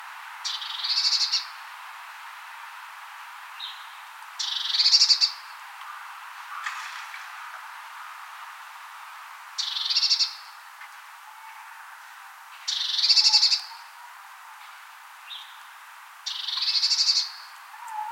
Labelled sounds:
Eurasian Blue Tit (Cyanistes caeruleus)
- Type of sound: call
- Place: Augsburg, Vogelmauer 13, Germany
- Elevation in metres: 480
- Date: 2016-01-16 09:30
- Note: "alarm" -- in city-habitat; on my balcony...to neighbors-gardens -- sound was trapped